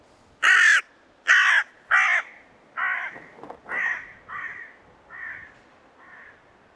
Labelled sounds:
Hooded Crow (Corvus cornix)
- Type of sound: alarm call
- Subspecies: cornix
- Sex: male
- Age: adult
- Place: Berlin-Kreuzberg, Mariannenplatz, Germany
- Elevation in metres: 40
- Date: 2024-04-11 16:29
- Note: Hooded crow (Corvus cornix): A male Hooded crow ("Ryan") takes off and warns other crows who pass by his nest. Urban park enviroment with maple, poplar, basswood and plane trees, and also some bushes and lawns. OM System LS-P5; Gain: 1 dB; NR: -12 dB; HPF: No; LPF: No; SNR-Quality: A (51 dB ISO /ITU). Weather: 13° C, light wind w, mostly overcast sky